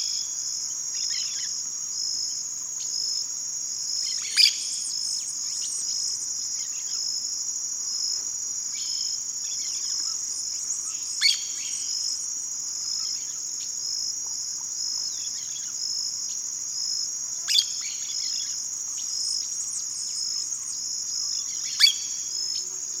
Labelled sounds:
Yellow-chevroned Parakeet (Brotogeris chiriri)
- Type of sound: call